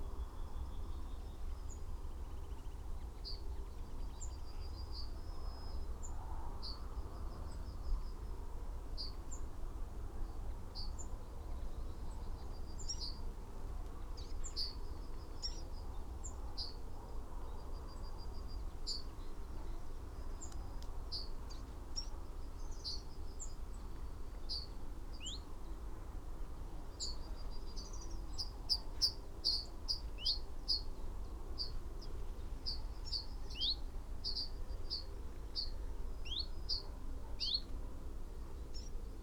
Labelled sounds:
Common Chiffchaff (Phylloscopus collybita)